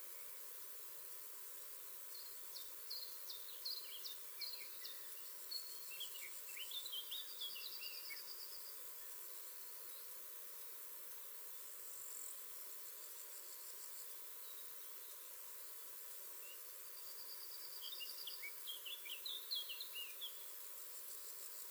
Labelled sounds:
Eurasian Blackcap (Sylvia atricapilla)
- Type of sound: song